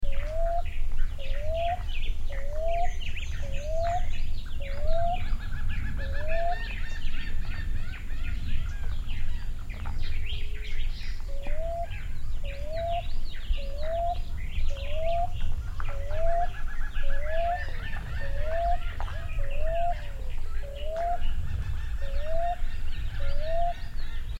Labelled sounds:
Common Ground Dove (Columbina passerina)
- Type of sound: song
- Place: Andros, Bahamas
- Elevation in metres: 10
- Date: 2010-04-29 07:30